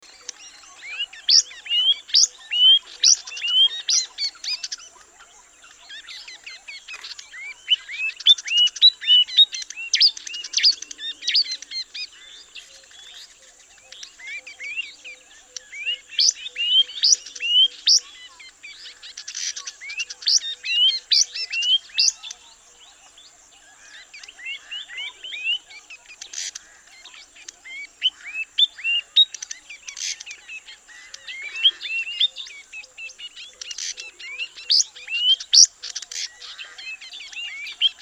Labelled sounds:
Red-faced Cisticola (Cisticola erythrops)
- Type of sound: song
- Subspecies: niloticus
- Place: Baro River just west of Gambela, Ethiopia
- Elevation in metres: 440
- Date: 2014-12-15 16:45
- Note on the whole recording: song from the same bird as in XC276769, in response to playback